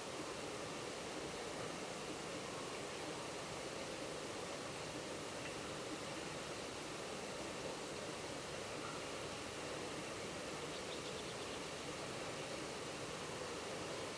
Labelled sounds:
Lesser Whitethroat (Curruca curruca)